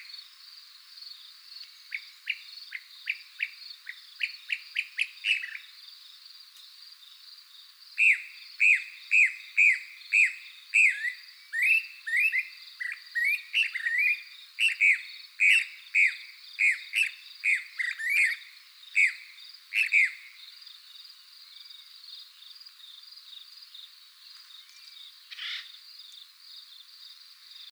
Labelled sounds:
Brown-crested Flycatcher (Myiarchus tyrannulus)